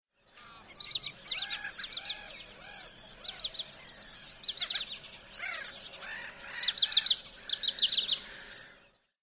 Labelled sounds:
Wood Sandpiper (Tringa glareola)
- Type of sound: flight call
- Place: Hjälstaviken, Uppland, Sweden
- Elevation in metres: 50
- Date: 2011-07-12 21:00